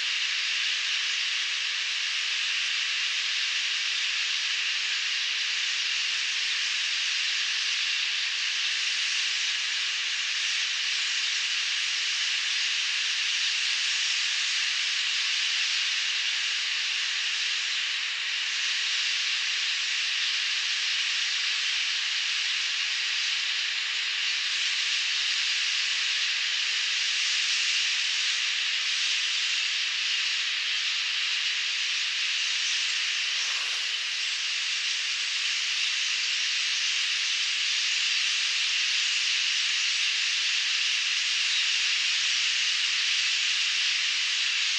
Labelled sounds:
Common Starling (Sturnus vulgaris)
- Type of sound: call